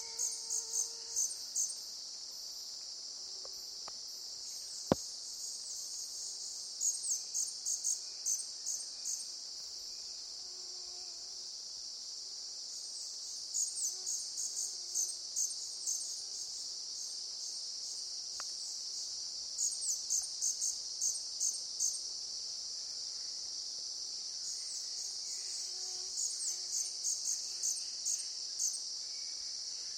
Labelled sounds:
Rufous-tailed Hummingbird (Amazilia tzacatl)
- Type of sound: song